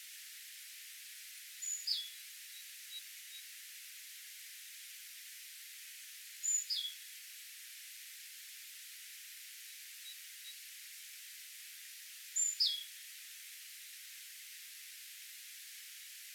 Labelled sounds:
Great Tit (Parus major)
- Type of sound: call